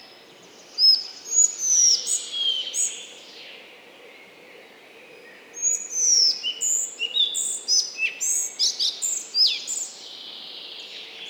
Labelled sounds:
Collared Flycatcher (Ficedula albicollis)
- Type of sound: song